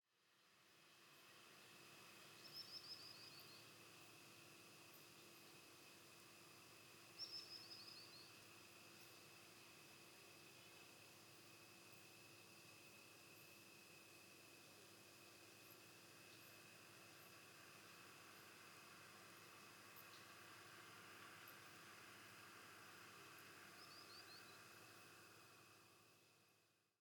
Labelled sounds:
Common Sandpiper (Actitis hypoleucos)
- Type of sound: nocturnal flight call
- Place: El Baix Camp (near Riudecols), Tarragona, Catalunya, Spain
- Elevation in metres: 320
- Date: 2022-10-10 22:30